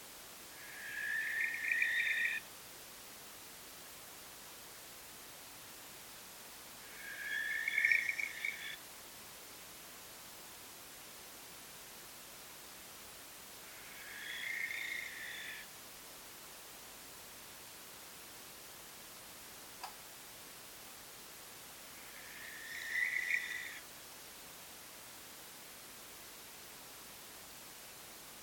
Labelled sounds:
Western Barn Owl (Tyto alba)